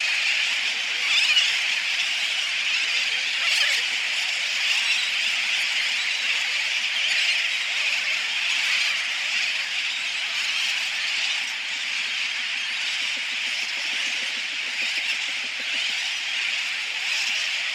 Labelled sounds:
Sooty Tern (Onychoprion fuscatus)
- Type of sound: call
- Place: Bird Island, Seychelles
- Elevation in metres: 0
- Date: 2018-09-17 05:30
- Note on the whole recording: vast colony on beach